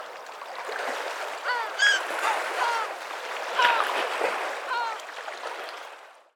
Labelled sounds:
Common Gull (Larus canus)
- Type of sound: flight call
- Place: Lüscherz, Erlach, Bern, Switzerland
- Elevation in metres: 440
- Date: 2021-01-21 11:00
- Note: at least 3rd cy